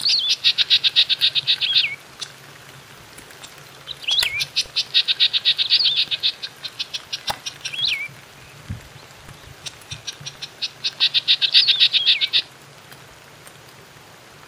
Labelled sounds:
Lesser Grass Finch (Emberizoides ypiranganus)
- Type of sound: song